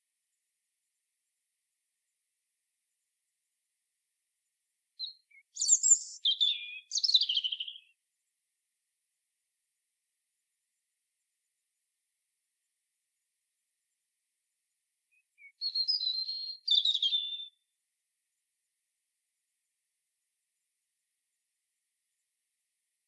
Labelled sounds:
European Robin (Erithacus rubecula)
- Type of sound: song